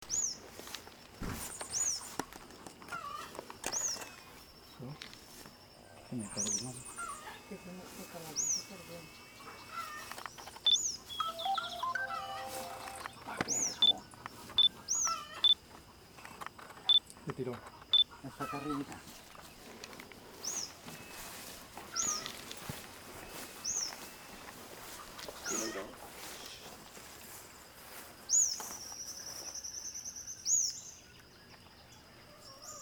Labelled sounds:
White-fronted Tyrannulet (Phyllomyias zeledoni)
- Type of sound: song
- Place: Ibagué, Tolima, Colombia
- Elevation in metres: 1800
- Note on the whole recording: Canto de individuo vocalizando en la parte superior de un árbol, revoleteando de manera solitario